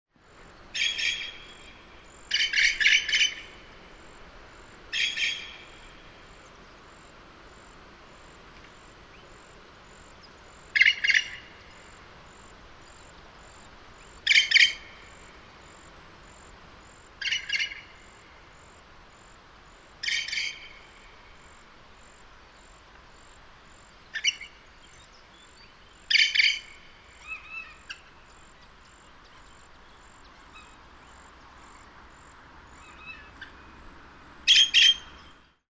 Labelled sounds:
Grey Currawong (Strepera versicolor)
- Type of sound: call
- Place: Missionary Road, North Bruny, Tasmania, Australia
- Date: 2023-10-30 12:00